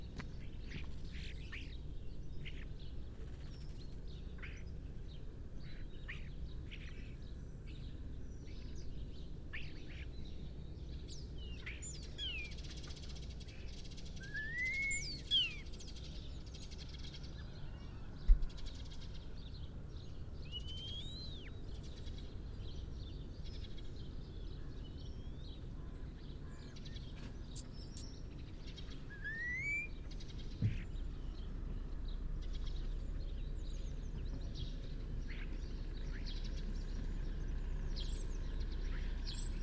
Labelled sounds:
Common Starling (Sturnus vulgaris)
- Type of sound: call, song
- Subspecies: vulgaris
- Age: adult
- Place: Ryedale District (near Helperthorpe), North Yorkshire, England, United Kingdom
- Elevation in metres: 80
- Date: 2024-01-14 09:00
- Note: Starling call ... not edited ... background noise